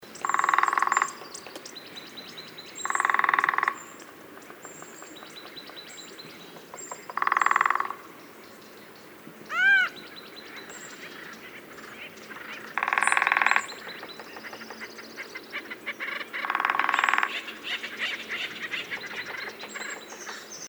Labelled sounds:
Nuttall's Woodpecker (Dryobates nuttallii)
- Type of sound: drumming
- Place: Knoxville Wildlife Area, Napa County, California, United States
- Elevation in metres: 300
- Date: 2016-02-23 08:16